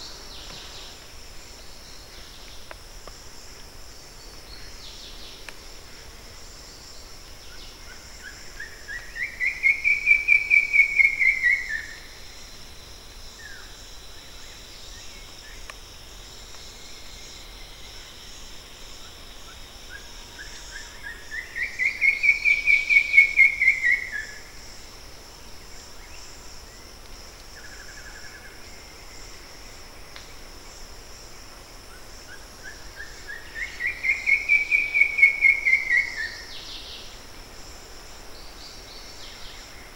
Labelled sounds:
Cocoa Woodcreeper (Xiphorhynchus susurrans)
- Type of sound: song